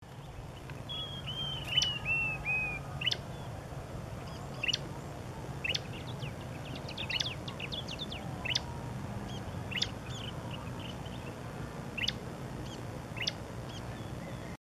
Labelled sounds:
Singing Cisticola (Cisticola cantans)
- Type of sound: call
- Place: Orodara, Kenedougou, Hauts-Bassins, Burkina Faso
- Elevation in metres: 550
- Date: 2018-11-25 06:30